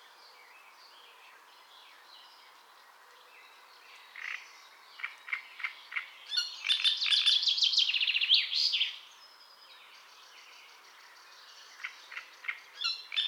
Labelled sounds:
Great Reed Warbler (Acrocephalus arundinaceus)